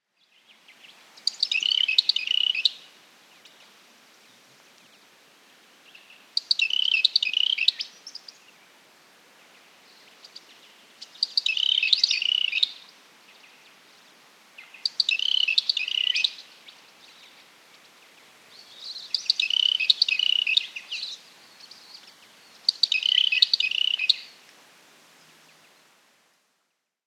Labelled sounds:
Red-capped Robin (Petroica goodenovii)
- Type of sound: song
- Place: Flinders Ranges, South Australia, Australia
- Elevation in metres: 280
- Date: 2016-09-03 08:30